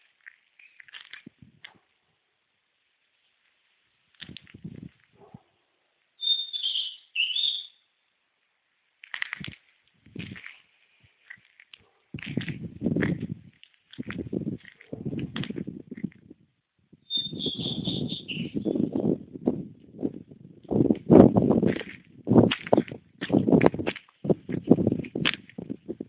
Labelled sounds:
Common Redstart (Phoenicurus phoenicurus)
- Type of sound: song